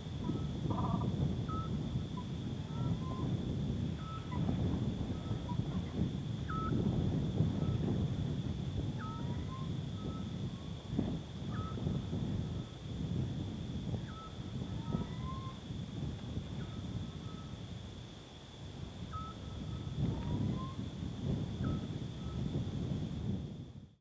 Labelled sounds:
Eurasian Scops Owl (Otus scops)
- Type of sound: song